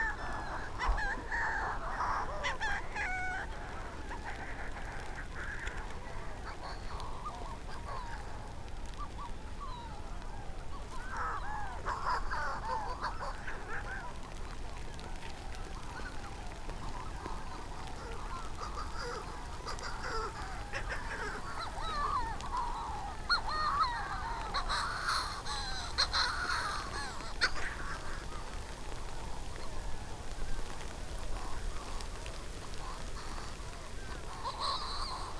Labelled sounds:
Manx Shearwater (Puffinus puffinus)
- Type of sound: call, flight call, wing beats
- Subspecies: puffinus
- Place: Marloes and St. Brides, Pembrokeshire, Wales, United Kingdom
- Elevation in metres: 20
- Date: 2016-05-17 23:23